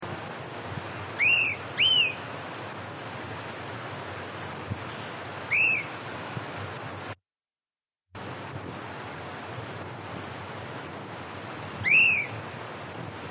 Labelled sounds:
Blue-capped Puffleg (Eriocnemis glaucopoides)
- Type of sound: flight call
- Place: Southwestern slope of Cerro Campamentito, Chuquisaca, Bolivia
- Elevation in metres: 2700
- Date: 1992-03-24
- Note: A female